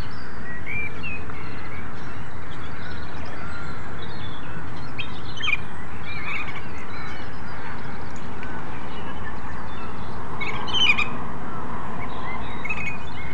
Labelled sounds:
Little Grebe (Tachybaptus ruficollis)
- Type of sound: call